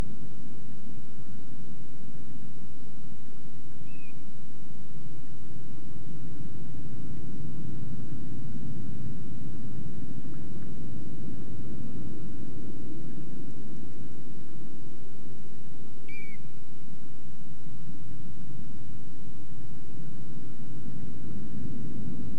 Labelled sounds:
European Golden Plover (Pluvialis apricaria)
- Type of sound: nocturnal flight call
- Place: Tacumshane, Wexford, County Wexford, Ireland
- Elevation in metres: 0
- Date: 2022-03-14 03:00